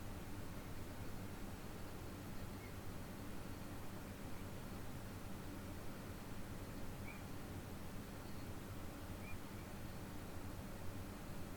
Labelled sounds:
Eurasian Teal (Anas crecca)
- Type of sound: nocturnal flight call
- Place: Sletten, Bergen, Vestland, Norway
- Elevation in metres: 60
- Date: 2021-05-03 02:42